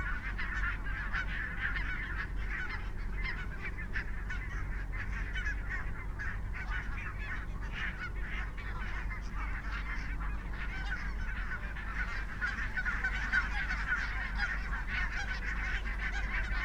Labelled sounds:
Barnacle Goose (Branta leucopsis)